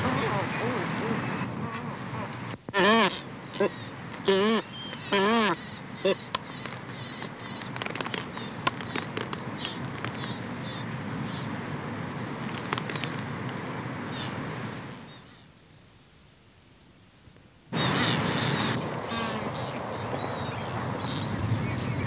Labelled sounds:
Waved Albatross (Phoebastria irrorata)
- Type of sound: call